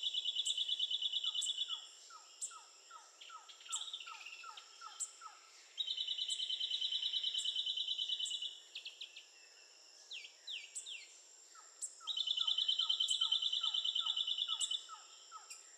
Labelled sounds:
Trilling Gnatwren (Ramphocaenus melanurus)
- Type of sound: song